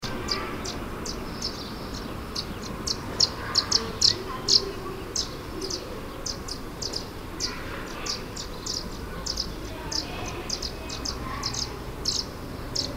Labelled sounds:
Eurasian Crag Martin (Ptyonoprogne rupestris)
- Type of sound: begging call
- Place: Casto, Brescia, Lombardy, Italy
- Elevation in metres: 420
- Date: 2013-06-21 18:23
- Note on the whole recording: Calls of prob. juvenile on the ledge of a house in urban area